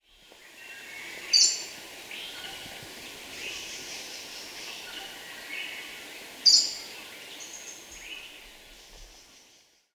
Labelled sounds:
Alström's Warbler (Phylloscopus soror)
- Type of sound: call
- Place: Thi Nuey Station, Thung Yai Naresuan Wildlife Sanctuary, Thailand
- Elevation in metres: 900
- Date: 2017-01-02 16:20